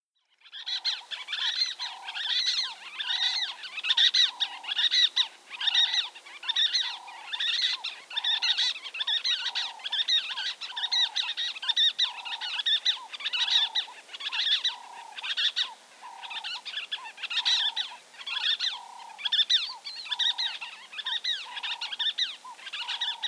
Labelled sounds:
Pygmy Falcon (Polihierax semitorquatus)
- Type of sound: call, song
- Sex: female, male
- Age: adult
- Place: Benfontein Nature Reserve, Lejweleputswa, Free State, South Africa
- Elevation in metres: 1200
- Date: 1996-04-29 08:00
- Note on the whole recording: A pair of birds (same as in XC662432) calling from the top of a camelthorn tree (Vachelia erioloba) in open thornveld savanna. Original recording analogue; converted to digital. Recording modified slightly, using high pass filtering, as well as slight amplification